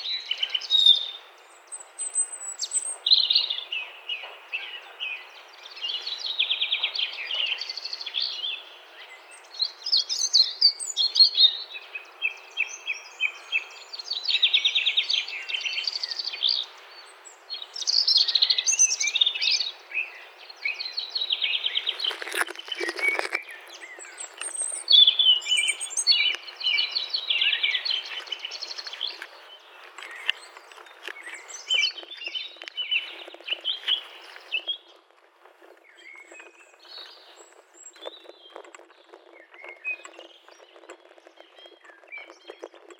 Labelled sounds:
Song Thrush (Turdus philomelos)
- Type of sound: song